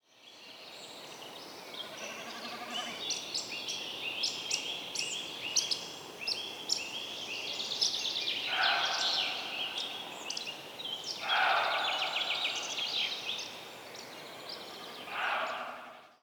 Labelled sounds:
Eurasian Woodcock (Scolopax rusticola)
- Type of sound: flight call
- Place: Gmina Wyry (near Tychy), Powiat mikołowski, śląskie, Poland
- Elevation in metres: 260
- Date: 2021-05-14 19:45
- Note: Two birds flying. Mixed forest, ME 66, Tascam DR-100 MK III